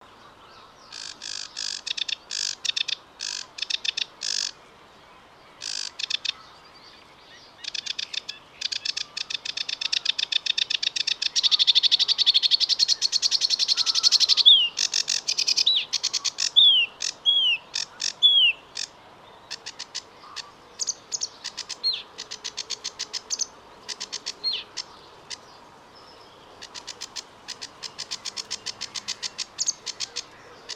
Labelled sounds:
Sedge Warbler (Acrocephalus schoenobaenus)
- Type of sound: imitation, song
- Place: Hjälstaviken, Uppland, Sweden
- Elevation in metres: 0
- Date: 2015-05-27 08:00
- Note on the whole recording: Mimicking White Wagtail 00:20.65, 00:23.259, Common Tern 00:21.781, 00:24.367, 02:38.742, Yellow Wagtail 05:00.211, 05:03.656, Wood sandpiper 07:31.174